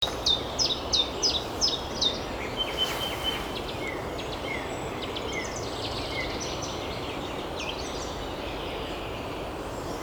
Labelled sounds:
Common Chiffchaff (Phylloscopus collybita)
- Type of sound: song
- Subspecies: abietinus
- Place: Cheboksary, gorod Cheboksary, Республика Чувашская - Чувашия, Russian Federation
- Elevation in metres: 190
- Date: 2016-04-15 08:30